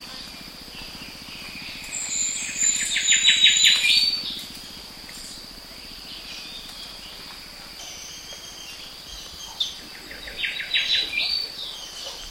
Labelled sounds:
Wallacean Whistler (Pachycephala arctitorquis)
- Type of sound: song
- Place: Damar Island, Southwest Maluku, Indonesia
- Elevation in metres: 320
- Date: 2014-10-16 12:30